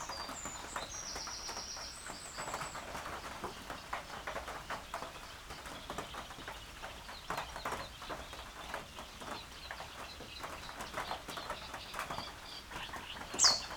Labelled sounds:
Cetti's Warbler (Cettia cetti)
- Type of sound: song